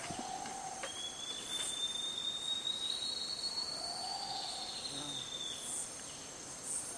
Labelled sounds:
Ocellated Antbird (Phaenostictus mcleannani)
- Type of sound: song
- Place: Chile, South of SiksaTingni, Honduras
- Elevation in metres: 150
- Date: 2017-05-14 10:00